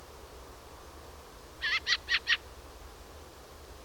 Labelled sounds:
Fieldfare (Turdus pilaris)
- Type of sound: nocturnal flight call
- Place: Helgoland, Germany
- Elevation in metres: 10
- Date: 2021-11-16 05:00